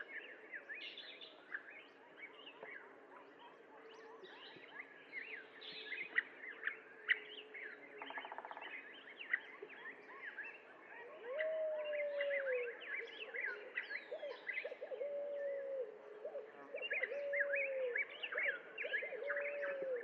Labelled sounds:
Red-billed Pigeon (Patagioenas flavirostris)
- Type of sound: song